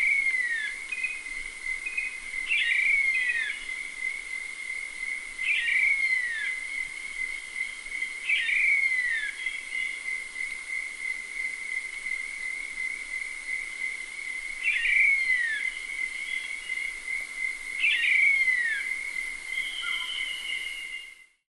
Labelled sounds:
Honeyguide Greenbul (Baeopogon indicator)
- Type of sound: call